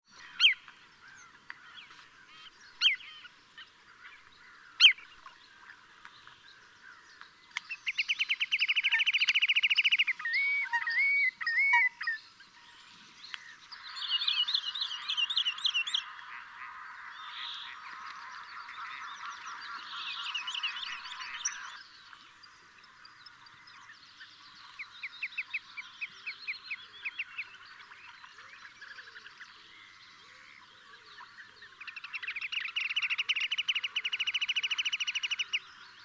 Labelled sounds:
Marsh Sandpiper (Tringa stagnatilis)
- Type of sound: call, song
- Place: Hornborgarsjön, Västergötland, Sweden
- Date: 2008-05-03